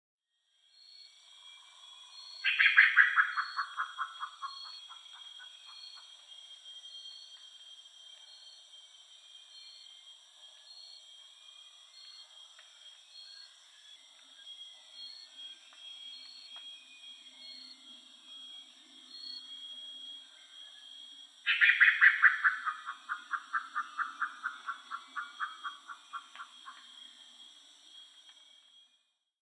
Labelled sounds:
Malayan Peacock-Pheasant (Polyplectron malacense)
- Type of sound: call
- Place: Jenut Muda trail. Taman Negara, Pahang, Malaysia
- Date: 2014-05-30 09:30